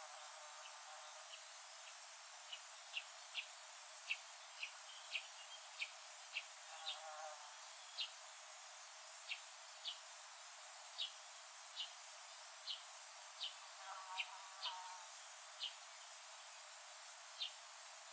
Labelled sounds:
Eurasian Tree Sparrow (Passer montanus)